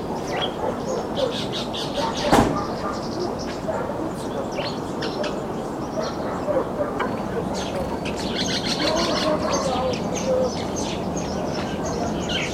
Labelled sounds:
Daurian Starling (Agropsar sturninus)